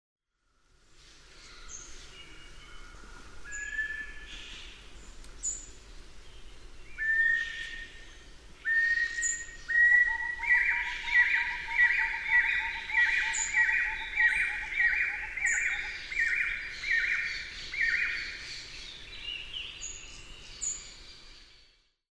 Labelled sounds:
Singing Quail (Dactylortyx thoracicus)
- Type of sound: song
- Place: Rey Tepepul, Sololá, Guatemala
- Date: 2024-02-12 06:00